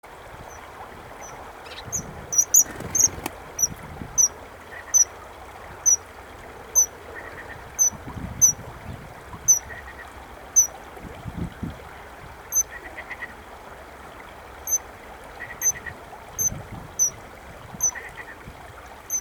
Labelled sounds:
Common Kingfisher (Alcedo atthis)
- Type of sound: call
- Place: Kitab, Kitab District, Kashkadarya Province, Uzbekistan
- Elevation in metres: 650
- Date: 2014-05-11 07:00